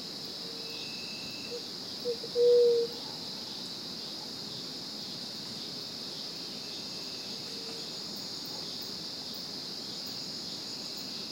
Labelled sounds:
White-tipped Dove (Leptotila verreauxi)
- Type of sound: song